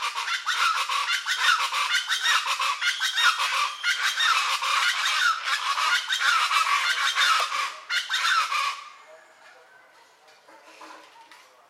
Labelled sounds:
Plain Chachalaca (Ortalis vetula)
- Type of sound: song